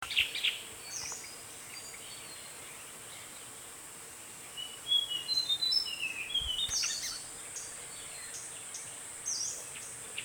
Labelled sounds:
Lesser Shortwing (Brachypteryx leucophris)
- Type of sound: song
- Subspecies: nipalensis
- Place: Tatkon, Yamethin, Naypyidaw Union Territory, Myanmar
- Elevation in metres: 440
- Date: 2015-10-26 07:30